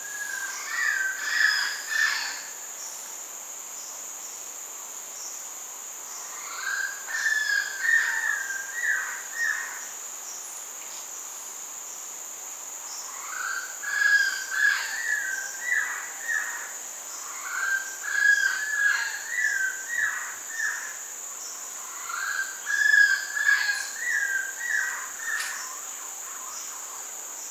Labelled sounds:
Stork-billed Kingfisher (Pelargopsis capensis)
- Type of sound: song